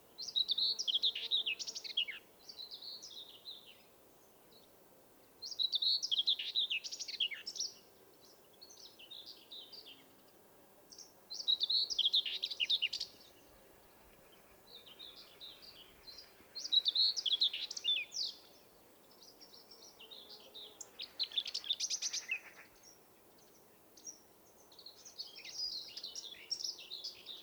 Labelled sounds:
Common Whitethroat (Curruca communis)
- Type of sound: song